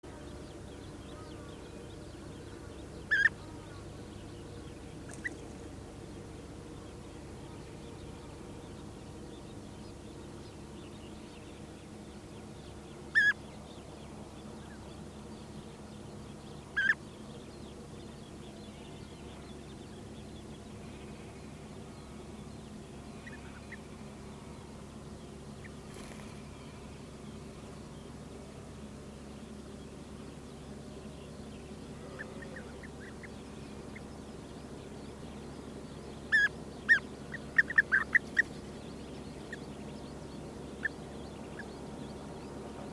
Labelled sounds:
European Bee-eater (Merops apiaster)
- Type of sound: call
- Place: Jizzakh District, Jizzakh Province, Uzbekistan
- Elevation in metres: 300
- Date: 2014-05-07 06:00